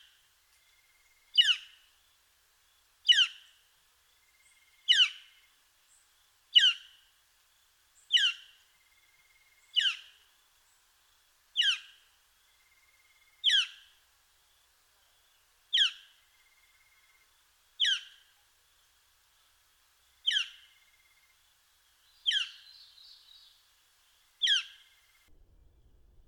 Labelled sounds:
Northern Flicker (Colaptes auratus)
- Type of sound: call